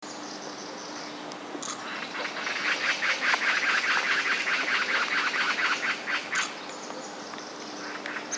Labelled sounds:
Oriental Magpie (Pica serica)
- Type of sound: call
- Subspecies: serica
- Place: Komsomolsk-on-Amur, gorod Komsomolsk-na-Amure, Khabarovsk Krai, Russian Federation
- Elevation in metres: 20
- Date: 2013-06-10 07:30